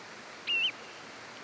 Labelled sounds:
Common Ringed Plover (Charadrius hiaticula)
- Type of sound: flight call, nocturnal flight call
- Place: Lège-Cap-Ferret, Gironde, Nouvelle-Aquitaine, France
- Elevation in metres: 10
- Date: 2019-10-22 04:00